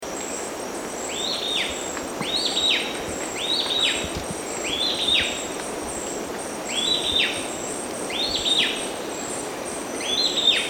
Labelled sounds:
Dot-backed Antbird (Hylophylax punctulatus)
- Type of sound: song
- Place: Novo Progresso, State of Pará, Brazil
- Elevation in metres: 260
- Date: 2019-06-18 06:30